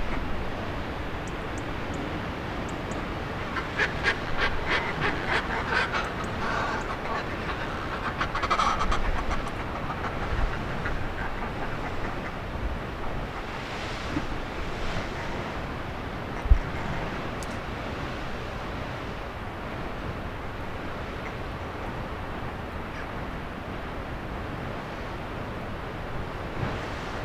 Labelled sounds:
Northern Fulmar (Fulmarus glacialis)
- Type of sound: call